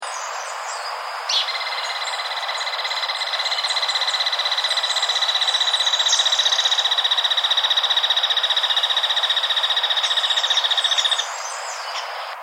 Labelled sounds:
Trilling Tapaculo (Scytalopus parvirostris)
- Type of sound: song
- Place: Zongo Valley, La Paz, Bolivia
- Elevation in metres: 2000
- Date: 1997-10-11 16:02
- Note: At 2460 m